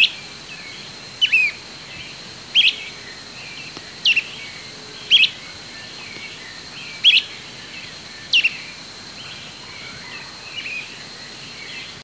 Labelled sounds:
Bran-colored Flycatcher (Myiophobus fasciatus)
- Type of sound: dawnsong